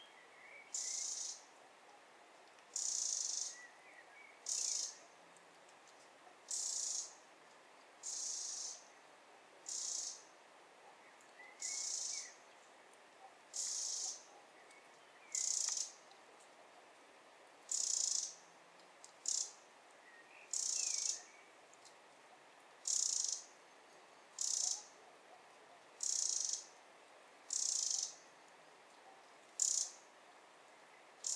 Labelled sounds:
Eurasian Wren (Troglodytes troglodytes)
- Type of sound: call